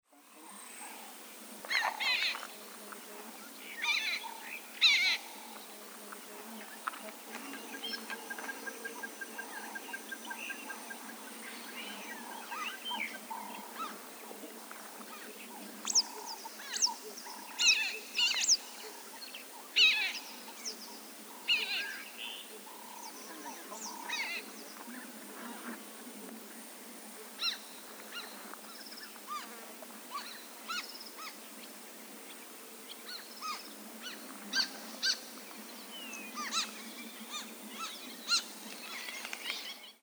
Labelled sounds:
Black-lored Babbler (Turdoides sharpei)
- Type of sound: call
- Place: Lake Mburo National Park, Kiruhura, Western Region, Uganda
- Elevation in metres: 1300
- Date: 2015-02-22 16:51
- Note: See XC229946. Habitat: accacia savanna